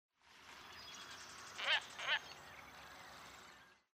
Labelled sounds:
White-faced Ibis (Plegadis chihi)
- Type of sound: flight call
- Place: west end of Pound Road, Niland, Imperial County, California, United States
- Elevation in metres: -70
- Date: 2015-04-28 06:55
- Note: single bird flight from marsh, disturbed by me